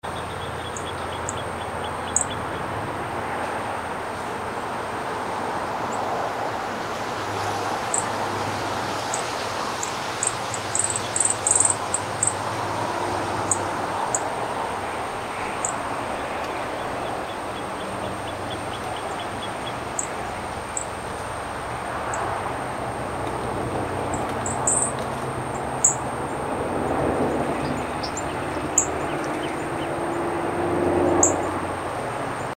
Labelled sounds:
Northern Cardinal (Cardinalis cardinalis)
- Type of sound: call
- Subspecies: floridanus
- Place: Sugarbush Dr, Holiday, Pasco, Florida, United States
- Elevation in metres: 0
- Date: 2013-04-02 10:30
- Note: Two birds chasing each other around